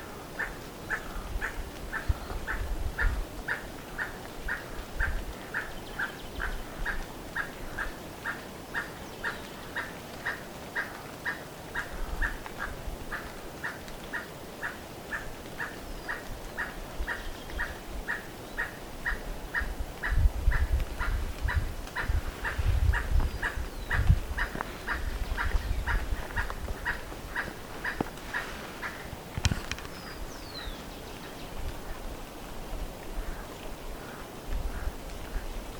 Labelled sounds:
Ochre-breasted Brushfinch (Atlapetes semirufus)
- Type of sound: song